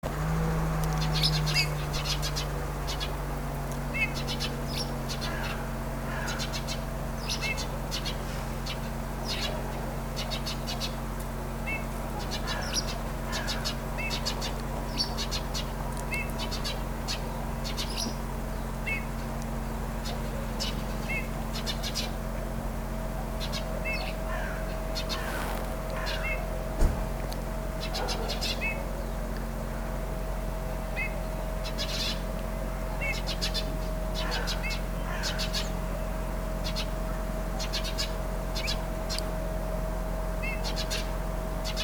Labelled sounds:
Eurasian Tree Sparrow (Passer montanus)
- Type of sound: call
- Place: Cheboksary, gorod Cheboksary, Chuvash Republic, Russian Federation
- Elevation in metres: 140
- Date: 2014-03-01 14:30